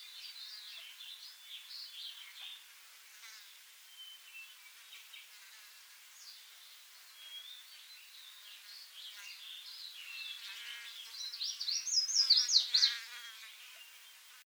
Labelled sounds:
Red-faced Warbler (Cardellina rubrifrons)
- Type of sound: song